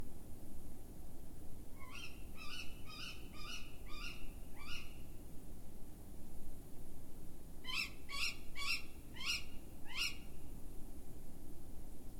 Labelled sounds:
Tawny Owl (Strix aluco)
- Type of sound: call, flight call, nocturnal flight call
- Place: Flamborough, East Riding of Yorkshire, England, United Kingdom
- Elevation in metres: 50
- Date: 2021-10-21 21:30